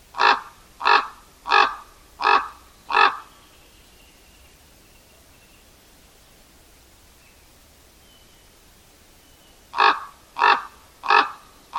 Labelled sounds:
Northern Raven (Corvus corax)
- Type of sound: call